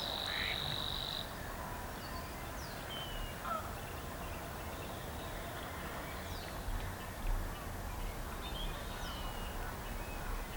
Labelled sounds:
Savi's Warbler (Locustella luscinioides)
- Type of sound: song